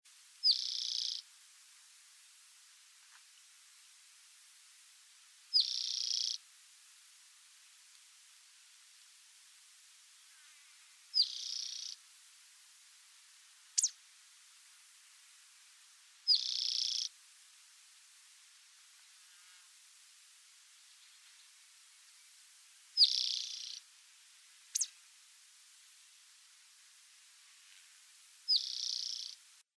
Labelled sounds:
Spotted Towhee (Pipilo maculatus)
- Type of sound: song
- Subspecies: falcinellus
- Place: Haiwee Pass, Inyo, California, United States
- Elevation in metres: 2400
- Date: 2000-06-15 13:15